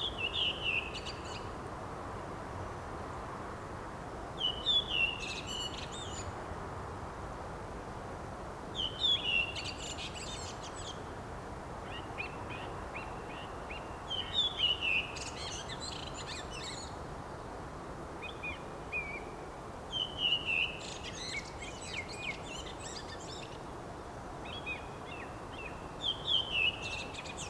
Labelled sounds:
Redwing (Turdus iliacus)
- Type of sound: song